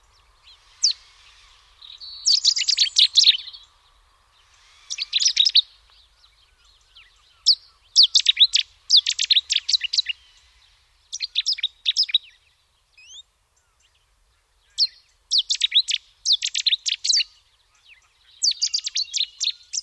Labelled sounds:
Cetti's Warbler (Cettia cetti)
- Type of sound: song